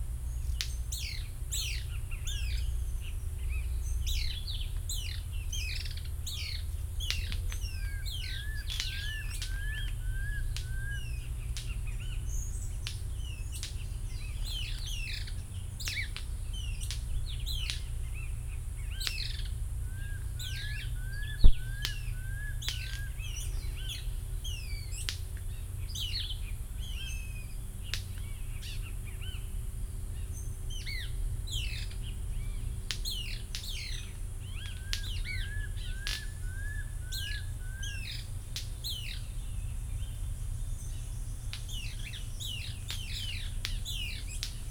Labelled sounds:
Golden-collared Manakin (Manacus vitellinus)
- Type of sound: song
- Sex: male
- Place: Pipeline Road, Soberania National Park, Panama
- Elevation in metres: 70
- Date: 2017-05-06 09:33
- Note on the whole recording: At least four adult males and several subadult males singing, dancing, wing-snapping, and wing-whirring at their lek